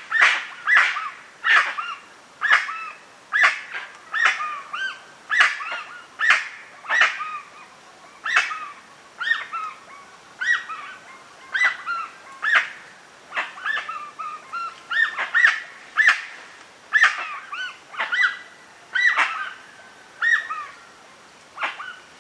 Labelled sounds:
Yungas Guan (Penelope bridgesi)